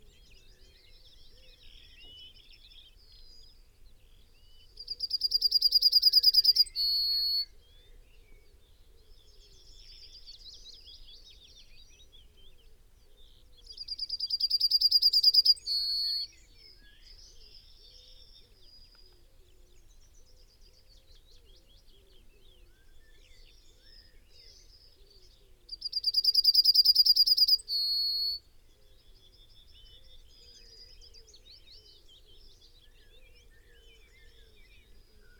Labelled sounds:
Yellowhammer (Emberiza citrinella)
- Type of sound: song